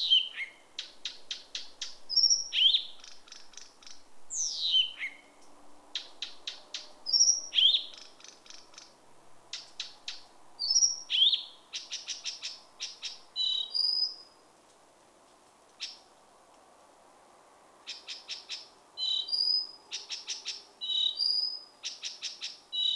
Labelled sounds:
Blyth's Reed Warbler (Acrocephalus dumetorum)